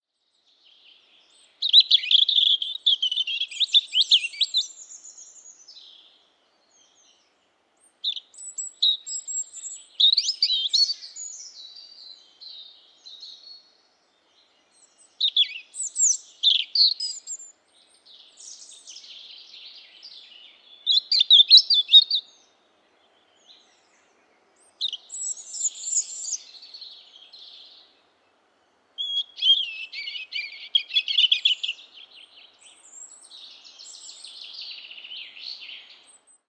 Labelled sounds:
European Robin (Erithacus rubecula)
- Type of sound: song
- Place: Baggböle, Umeå, Västerbottens län, Sweden
- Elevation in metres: 10
- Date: 2020-04-19 07:00